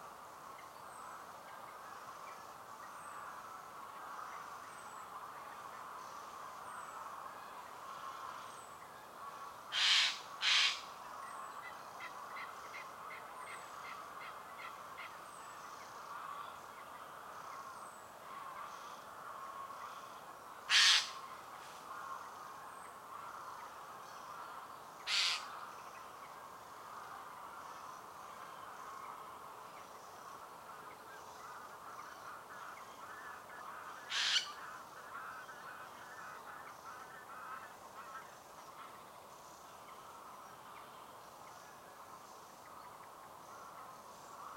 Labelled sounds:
Eurasian Jay (Garrulus glandarius)
- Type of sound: call